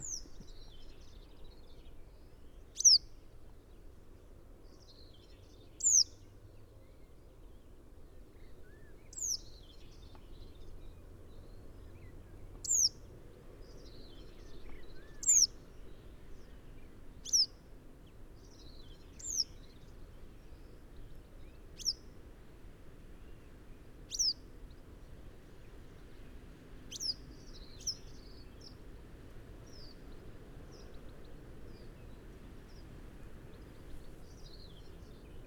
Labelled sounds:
Western Yellow Wagtail (Motacilla flava)
- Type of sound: call, flight call
- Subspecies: flavissima
- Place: Ryedale District, (near Helperthorpe), North Yorkshire, England, United Kingdom
- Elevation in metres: 80
- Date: 2019-05-08 06:39